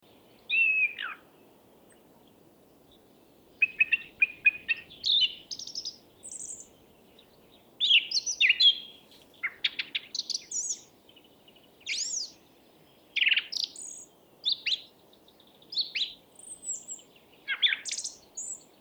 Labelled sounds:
Song Thrush (Turdus philomelos)
- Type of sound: song
- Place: Høsbjør, Ringsaker, County of Hedmark, Norway
- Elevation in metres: 150
- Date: 2017-04-20 15:20